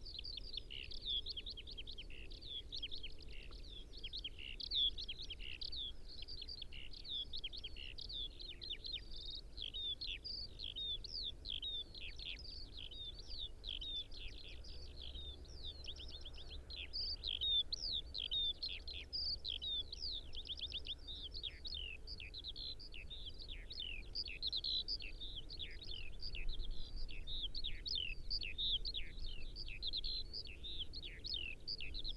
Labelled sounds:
Eurasian Skylark (Alauda arvensis)
- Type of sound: song